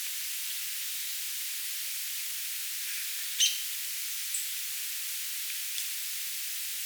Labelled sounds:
Strickland's Woodpecker (Leuconotopicus stricklandi)
- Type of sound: call
- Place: Parque las maravillas, Ciudad de México, Mexico
- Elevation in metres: 3000
- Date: 2020-07-25 07:30